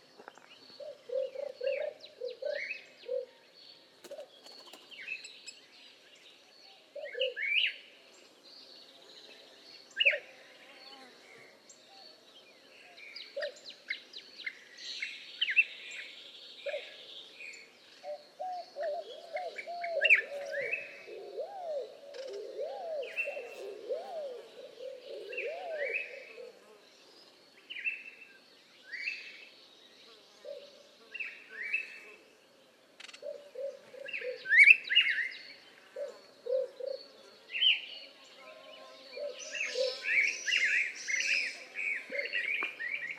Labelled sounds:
Russet-crowned Motmot (Momotus mexicanus)
- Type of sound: call